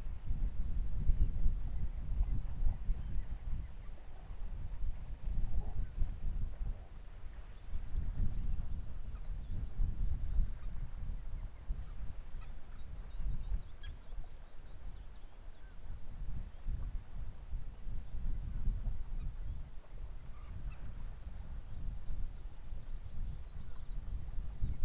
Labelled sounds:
Common Tern (Sterna hirundo)